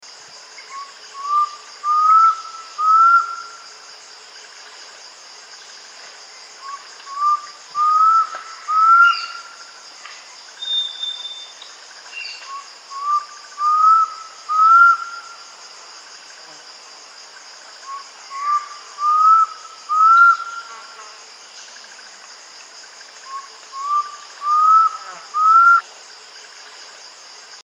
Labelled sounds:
Black Cuckoo (Cuculus clamosus)
- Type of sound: song
- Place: Kakum NP (walkway), Ghana
- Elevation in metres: 220
- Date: 2016-04-08